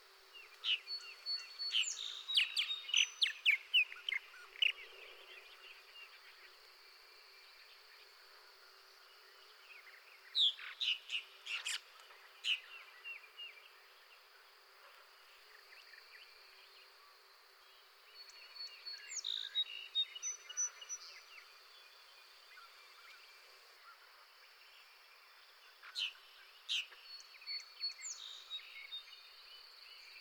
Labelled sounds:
Purple Martin (Progne subis)
- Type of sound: song